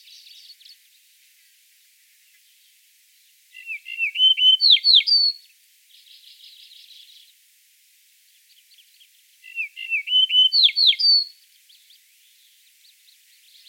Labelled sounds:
Yellow-breasted Bunting (Emberiza aureola)
- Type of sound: song